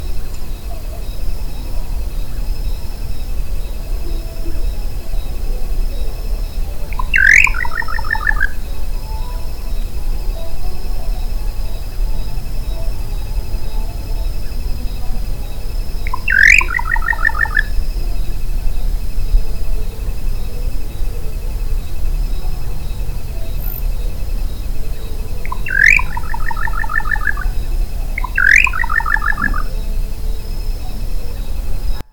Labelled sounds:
Little Nightjar (Setopagis parvula)
- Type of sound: song
- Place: Novo Gama, Goiás, Brazil
- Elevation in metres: 950
- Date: 2018-09-15 22:30